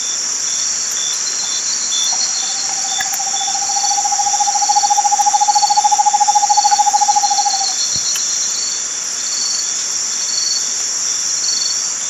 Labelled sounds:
Black-capped Screech Owl (Megascops atricapilla)
- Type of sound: song
- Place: Antonina, Parana Pousada Vila Flor Sede Orninthos, Brazil
- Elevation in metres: 120
- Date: 2019-04-14 19:36